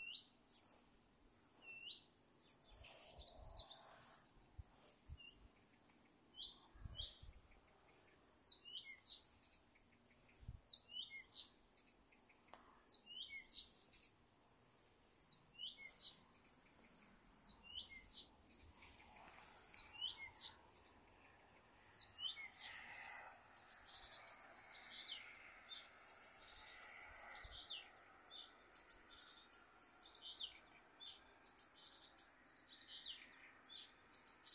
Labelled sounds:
Blyth's Reed Warbler (Acrocephalus dumetorum)
- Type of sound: song